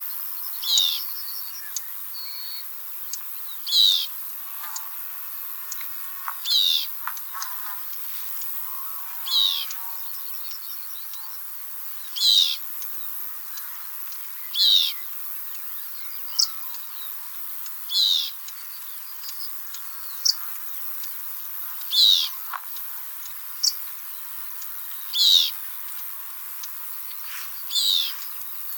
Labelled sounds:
Corn Bunting (Emberiza calandra)
- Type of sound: alarm call
- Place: Pasenow, Mecklenburg-Strelitz., Germany
- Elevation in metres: 60
- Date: 2011-07-12 11:00
- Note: 3 different call-types